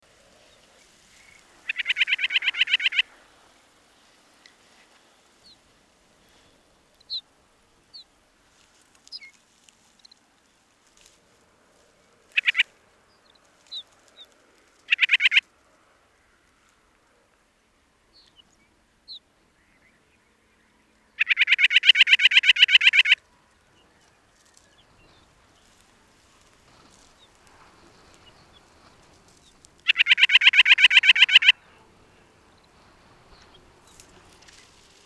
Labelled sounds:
Rock Sandpiper (Calidris ptilocnemis)
- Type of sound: call
- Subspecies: ptilocnemis
- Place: Tolstoi Point, St. Paul Island, Alaska, United States
- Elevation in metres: 20
- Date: 2013-05-28 10:30
- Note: calls given from a bird on the ground in dry, rolling tundra as I walked towards it